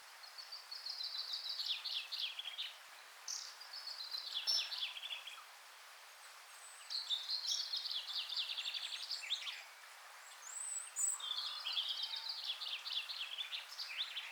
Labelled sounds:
Common Chaffinch (Fringilla coelebs)
- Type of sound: song
- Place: Underhill Farm, Peak National Park, Staffordshire, England, United Kingdom
- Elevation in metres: 340
- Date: 2018-03-14 11:30